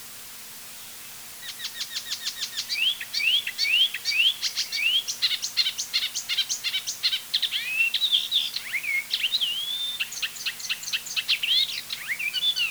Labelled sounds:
Icterine Warbler (Hippolais icterina)
- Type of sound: song